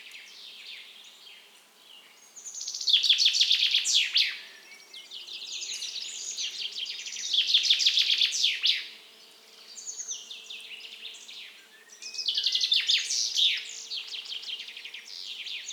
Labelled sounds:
Common Chaffinch (Fringilla coelebs)
- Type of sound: song